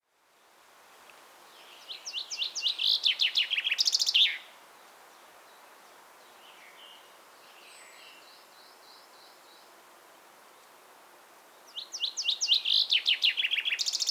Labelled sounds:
Common Chaffinch (Fringilla coelebs)
- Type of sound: song
- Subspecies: coelebs
- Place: Saint-Agnan-en-Vercors, Drôme, Rhône-Alpes, France
- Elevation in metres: 1500
- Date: 2015-06-19 19:00